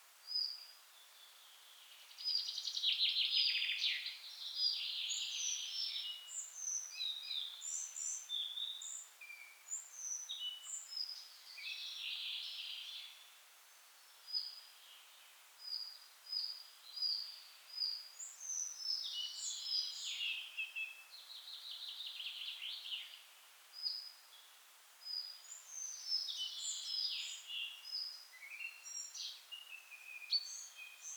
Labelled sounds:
Collared Flycatcher (Ficedula albicollis)
- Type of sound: song